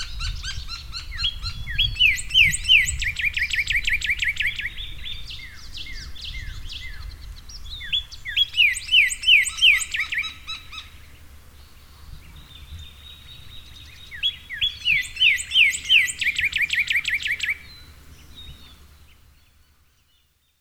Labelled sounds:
Northern Cardinal (Cardinalis cardinalis)
- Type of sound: song